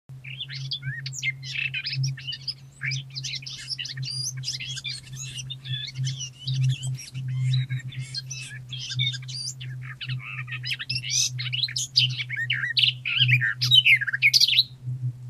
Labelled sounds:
Barred Warbler (Curruca nisoria)
- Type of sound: song
- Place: Dahme-Spreewald (near Heidesee), Brandenburg, Germany
- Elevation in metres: 40
- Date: 2016-06-07 14:19